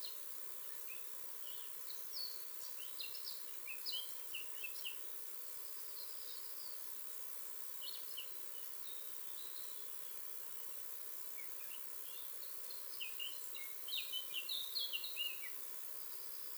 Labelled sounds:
Eurasian Blackcap (Sylvia atricapilla)
- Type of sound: song